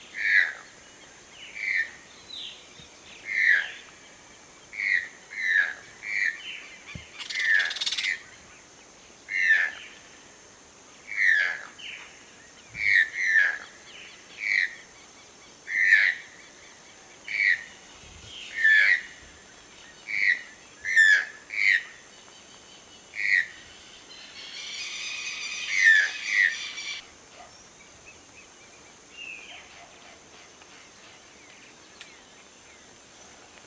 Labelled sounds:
Channel-billed Toucan (Ramphastos vitellinus)
- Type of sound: call